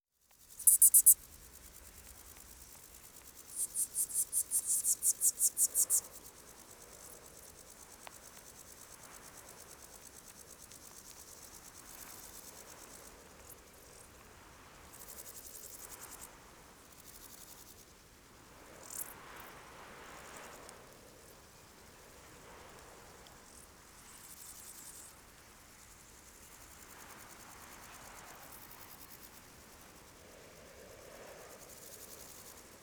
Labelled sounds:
Mieg's Saddle Bush-cricket (Neocallicrania miegii)
- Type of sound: calling song
- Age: adult
- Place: Monton de Trigo, Segovia, Castilla y León, Spain
- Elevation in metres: 2000
- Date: 2017-07-14 17:00
- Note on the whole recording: High-pass filtered. m10 + stereo clippy em172